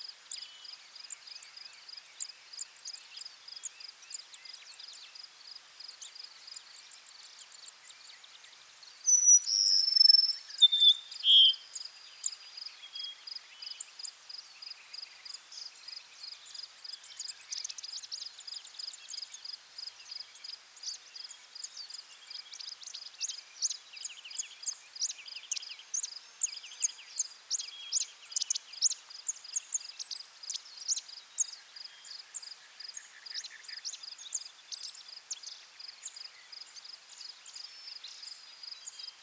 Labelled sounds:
Cassin's Sparrow (Peucaea cassinii)
- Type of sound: song